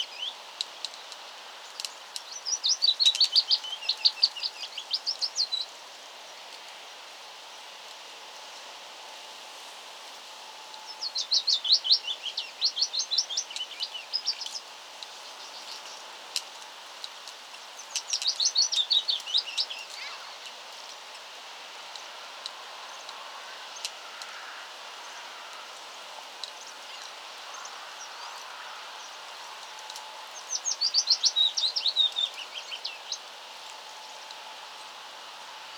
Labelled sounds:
Willow Warbler (Phylloscopus trochilus)
- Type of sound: song